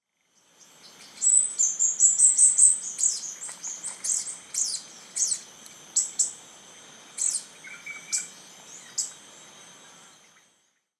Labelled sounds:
Orange-bellied Flowerpecker (Dicaeum trigonostigma)
- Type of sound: call, song
- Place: Bako National Park, Kuching, Sarawak, Malaysia
- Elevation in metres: 30
- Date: 2011-11-04 10:00